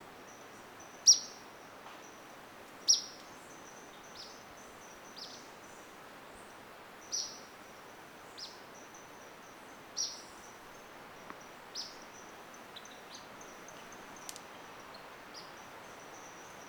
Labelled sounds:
Ornate Flycatcher (Myiotriccus ornatus)
- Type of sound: song
- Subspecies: stellatus
- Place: Reserva Natural río Ñambí, Vereda el Barro, Altaquer, Barbacoas, Nariño., Colombia
- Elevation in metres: 1100
- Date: 2014-02-01 10:02
- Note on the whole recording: Distance: 3 m to mic. ID accurancy: 100%. Habitat: Understory to subcanopy of Low montane rain forest. Code: NAMBI _1627. TASCAM DR 100 MKII with internal mic